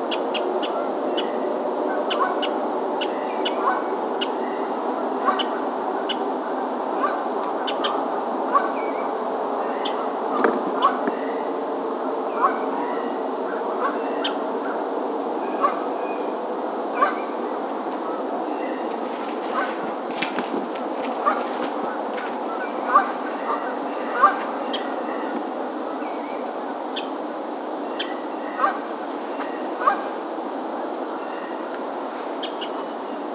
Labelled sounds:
Winter Wren (Troglodytes hiemalis)